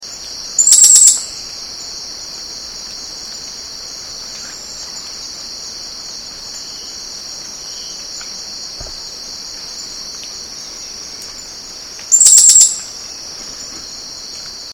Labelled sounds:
Philippine Hanging Parrot (Loriculus philippensis)
- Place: Hamut, Baliuag, Sierra Madre Mountains, Luzon, Philippines
- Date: 2009-05-12 11:40
- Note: camp 1 area